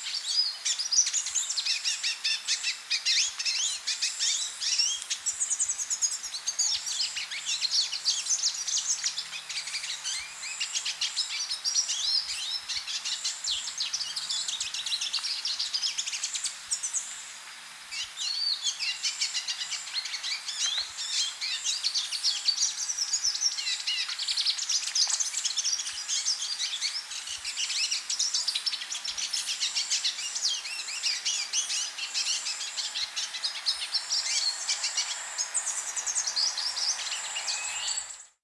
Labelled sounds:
Olivaceous Siskin (Spinus olivaceus)
- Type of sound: song